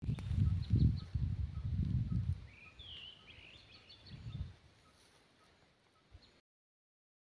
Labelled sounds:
Hofmann's Sunbird (Cinnyris hofmanni)
- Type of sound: song
- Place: Mfirisi, Wilaya ya Kilosa, Mkoa wa Morogoro, Tanzania
- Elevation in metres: 650
- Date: 2023-07-24